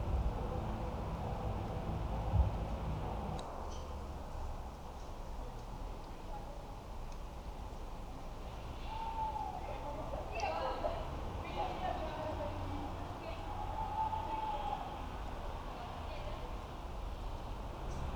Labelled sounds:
Tawny Owl (Strix aluco)
- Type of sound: song